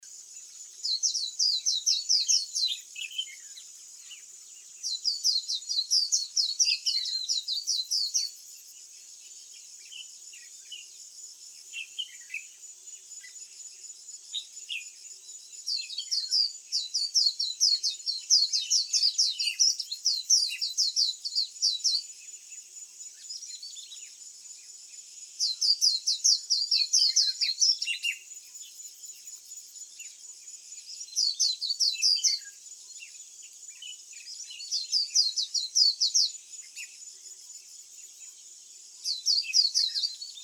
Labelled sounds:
Swinhoe's White-eye (Zosterops simplex)
- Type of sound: song
- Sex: male
- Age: adult
- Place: Maipo, Hong Kong, China
- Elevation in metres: 0
- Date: 2017-06-23 05:24